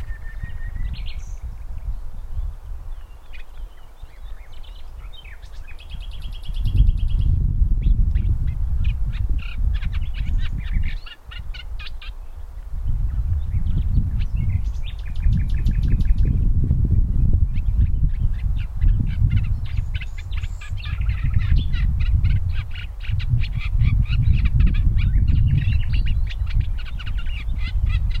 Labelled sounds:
Eurasian Reed Warbler (Acrocephalus scirpaceus)
- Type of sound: song